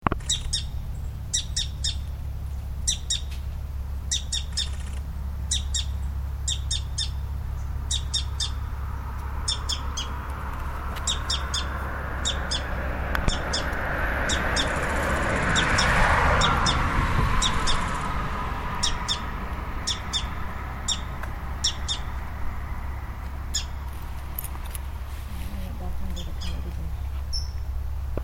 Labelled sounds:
Winter Wren (Troglodytes hiemalis)
- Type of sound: call
- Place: Santa Barbara, Santa Barbara County, California, United States
- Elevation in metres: 30
- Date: 2022-11-20 11:00